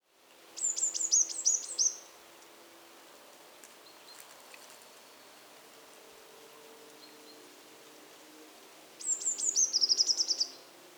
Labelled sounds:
Eurasian Blue Tit (Cyanistes caeruleus)
- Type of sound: song
- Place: Les Cabannes, Tarn, Occitanie, France
- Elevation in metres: 300
- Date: 2017-02-19 18:10